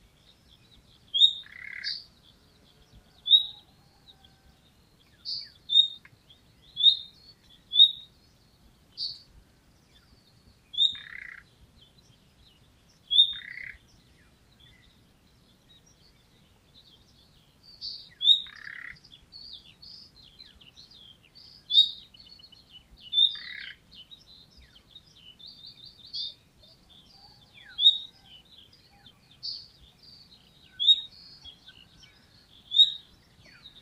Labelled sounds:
Common Nightingale (Luscinia megarhynchos)